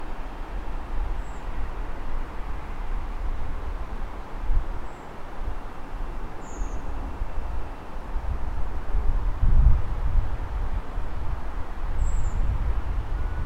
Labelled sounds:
Redwing (Turdus iliacus)
- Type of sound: nocturnal flight call
- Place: Great Britain (near London), Greater London, England, United Kingdom
- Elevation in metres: 70
- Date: 2020-11-23 21:05